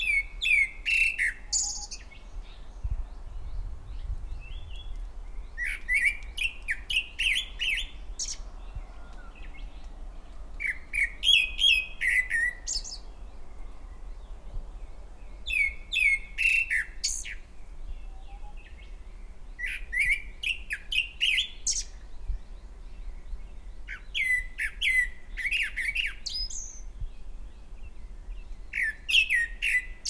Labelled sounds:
Grey-backed Thrush (Turdus hortulorum)
- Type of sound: song
- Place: Gunsan, Jeollabuk-do, South Korea
- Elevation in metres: 20
- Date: 2020-05-31 7:04